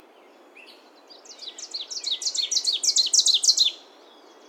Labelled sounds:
Ovenbird (Seiurus aurocapilla)
- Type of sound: song
- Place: Manomet Bird Observatory, Manomet, Plymouth County, Massachusetts, United States
- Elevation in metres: 20
- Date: 2010-05-20